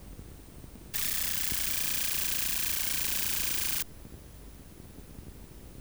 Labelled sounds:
Toothless Bush-cricket (Rhacocleis edentata)
- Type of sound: calling song
- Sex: male
- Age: adult
- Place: Lefkada, environs of Kalamitsi, Greece
- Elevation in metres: 200
- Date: 1986-08-03
- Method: studio recording
- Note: Filename: pted8617_125.wav; light: position-detection lamp; tape no.: R86-6; oder CH1308-11; freisitzend; Mikroentfernung 7 cm